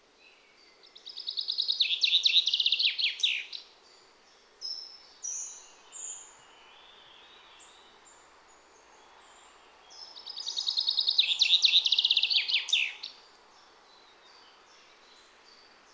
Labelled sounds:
Common Chaffinch (Fringilla coelebs)
- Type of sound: song